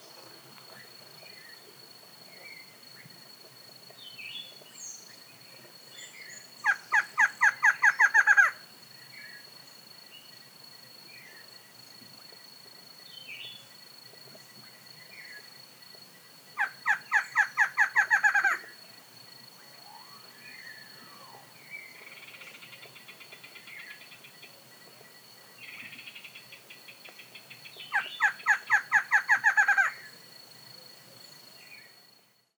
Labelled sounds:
Bar-crested Antshrike (Thamnophilus multistriatus)
- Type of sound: song